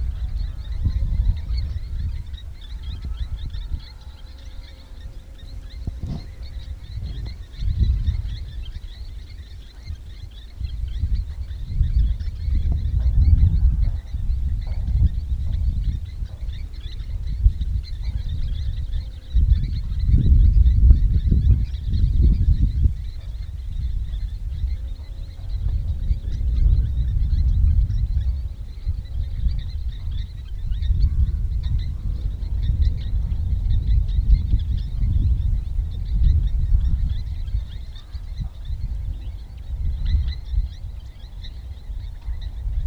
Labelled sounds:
Quailfinch (Ortygospiza atricollis)